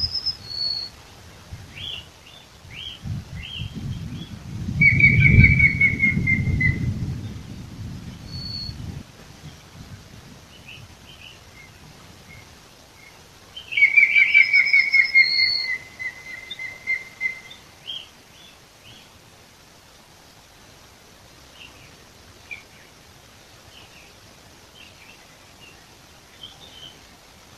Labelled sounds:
Grey-headed Woodpecker (Picus canus)